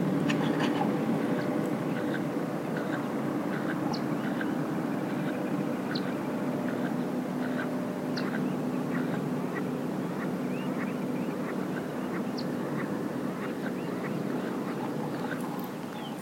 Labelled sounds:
Cape Shoveler (Spatula smithii)
- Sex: male
- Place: Klerksdorp, Southern DC, North West, South Africa
- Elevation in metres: 1300
- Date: 2018-08-02 10:00
- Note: Microphone noise removed. Background noise lessened. This churrk churrk call was the male swimming around after the female